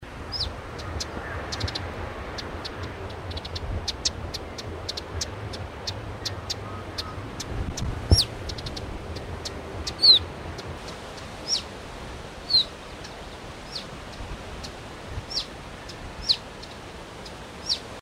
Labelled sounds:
Russet Sparrow (Passer cinnamomeus)
- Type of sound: alarm call, call
- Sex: female, male
- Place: Peschanskoe, Anivskii, Sakhalin Oblast, Russian Federation
- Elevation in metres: 0
- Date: 2013-07-14 13:30